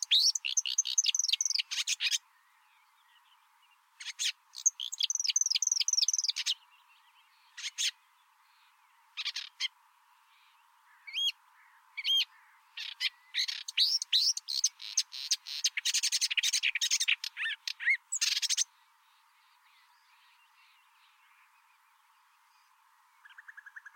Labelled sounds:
Marsh Warbler (Acrocephalus palustris)
- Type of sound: song